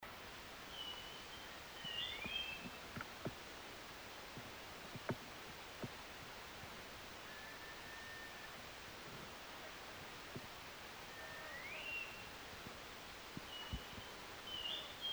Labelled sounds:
Yucatan Flycatcher (Myiarchus yucatanensis)
- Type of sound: call
- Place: Rio Bravo Research Area, Orange Walk Dist., Belize
- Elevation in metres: 100
- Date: 1994-02-19